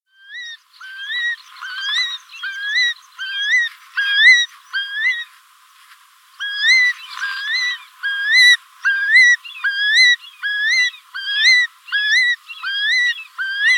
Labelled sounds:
Eurasian Curlew (Numenius arquata)
- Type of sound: alarm call
- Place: Dellstedter Moor 2, Dithmarschen, Schleswig-Holstein, Germany
- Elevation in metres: 0
- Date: 2013-06-09 19:30
- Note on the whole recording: (Breeding?) at a partly degenerated raised bog. Bird attacked and was attacked by Carrion Crows and by a Mew Gull. See also XC137900